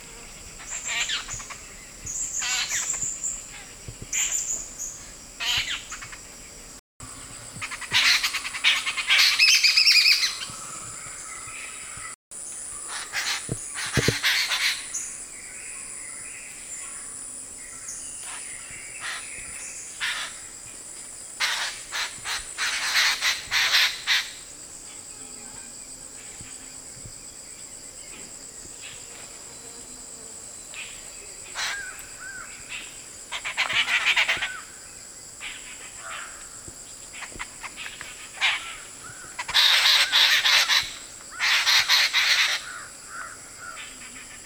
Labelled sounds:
Jungle Babbler (Argya striata)
- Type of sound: call
- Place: Porora, India
- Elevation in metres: 50
- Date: 2023-04-26 18:22
- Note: A foraging flock